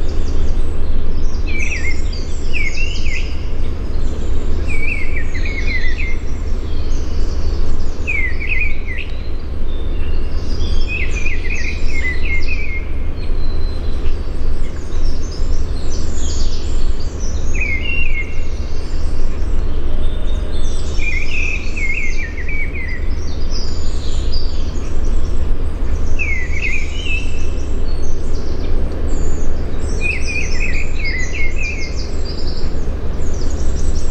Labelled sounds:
Mistle Thrush (Turdus viscivorus)
- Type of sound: song